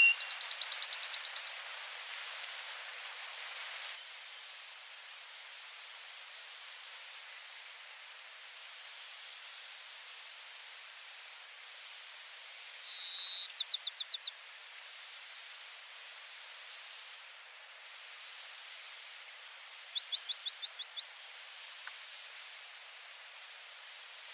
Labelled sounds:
Bachman's Sparrow (Peucaea aestivalis)
- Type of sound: song